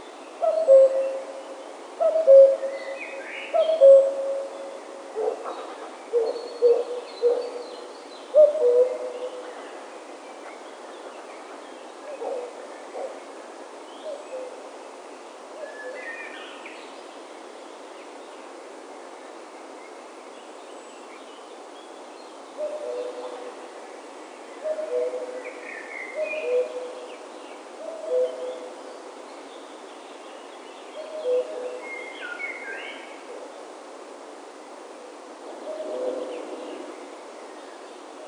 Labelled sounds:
Common Cuckoo (Cuculus canorus)
- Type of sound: song